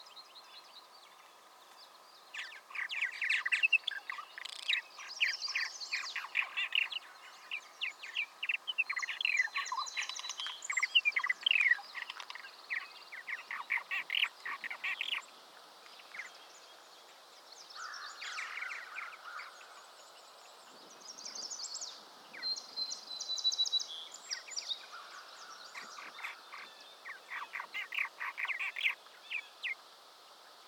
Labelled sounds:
Purple Martin (Progne subis)